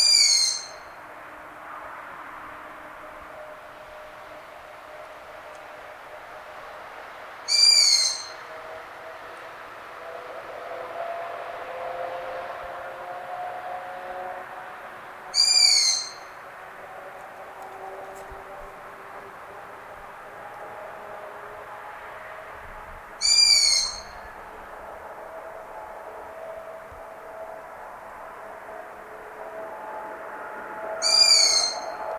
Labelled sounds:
Long-eared Owl (Asio otus)
- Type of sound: call